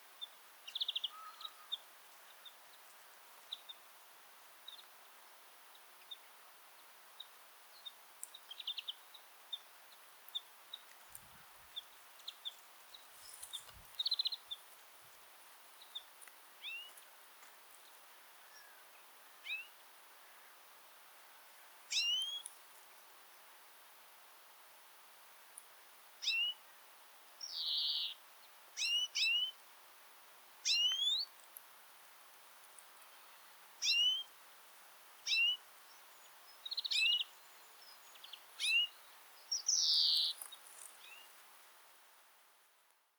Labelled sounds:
European Greenfinch (Chloris chloris)